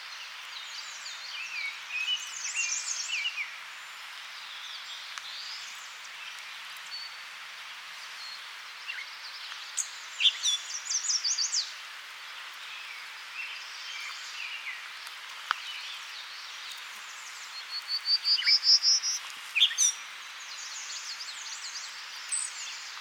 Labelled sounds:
Prairie Warbler (Setophaga discolor)